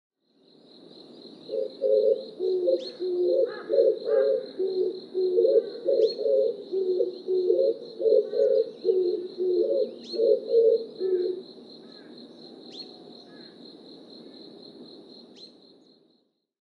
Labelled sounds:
Oriental Turtle Dove (Streptopelia orientalis)
- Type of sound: song
- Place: Banna Park, Ishigaki-jima, Japan
- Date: 2015-05-27 6:30